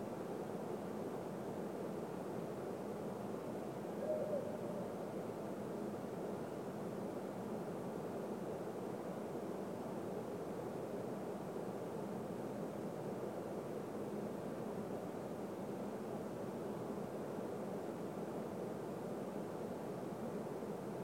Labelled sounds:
Himalayan Owl (Strix nivicolum)
- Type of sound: song